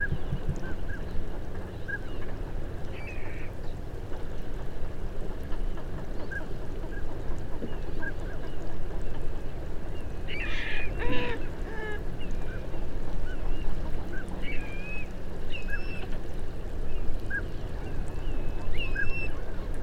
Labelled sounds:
Northern Pintail (Anas acuta)
- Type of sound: call
- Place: Unión Hidalgo, Juchitán de Zaragoza, Oaxaca, Mexico
- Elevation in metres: 10
- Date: 2021-02-18 07:30